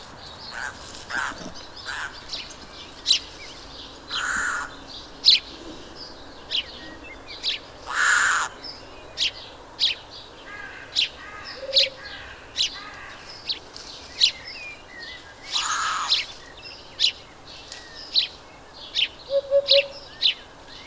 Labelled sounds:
Eurasian Hoopoe (Upupa epops)
- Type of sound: call
- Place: Laloubère, Hautes-Pyrénées, Occitanie, France
- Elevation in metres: 340
- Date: 2019-04-14 16:30